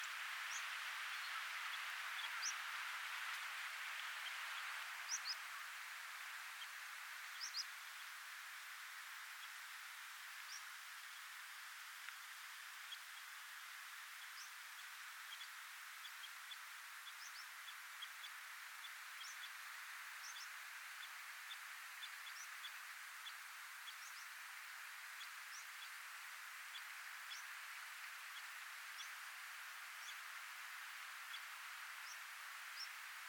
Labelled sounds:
European Rock Pipit (Anthus petrosus)
- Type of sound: call
- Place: Gedser, Kroghage, Denmark
- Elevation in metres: 2
- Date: 2017-11-04 09:27
- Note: Call from bird on migration. Filtering option 'high pass' used in Audacity. In addition, a volume increase applied. Also cut away other species (when possible), wherefore interval between calls may not be entirely true